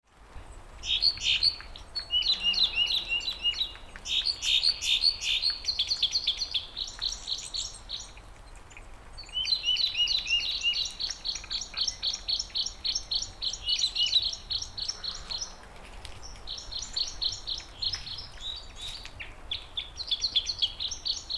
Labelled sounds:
Red Crossbill (Loxia curvirostra)
- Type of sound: excitement call, song
- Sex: male
- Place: Gmina Lipowiec Kościelny, mławski, mazowieckie, Poland
- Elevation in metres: 160
- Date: 2014-02-14 13:00
- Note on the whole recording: Two adult males (type X and type C). In the larch woods